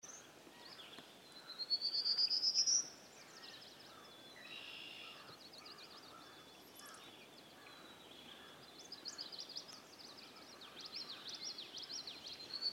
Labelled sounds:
Prairie Warbler (Setophaga discolor)
- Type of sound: song
- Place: Richford, Tioga County, New York, United States
- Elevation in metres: 600
- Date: 2020-05-30 08:30